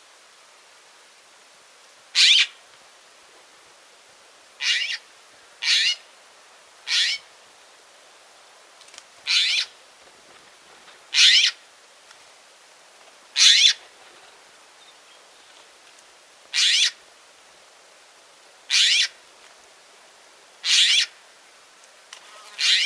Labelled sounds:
Woodhouse's Scrub Jay (Aphelocoma woodhouseii)
- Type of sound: call